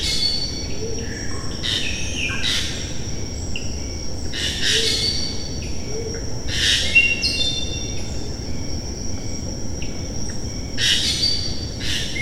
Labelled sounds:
Hair-crested Drongo (Dicrurus hottentottus)
- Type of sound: song